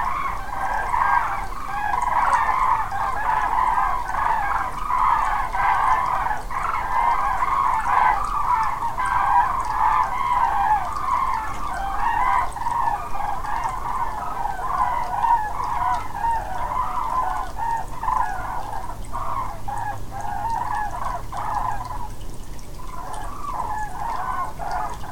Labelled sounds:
Common Crane (Grus grus)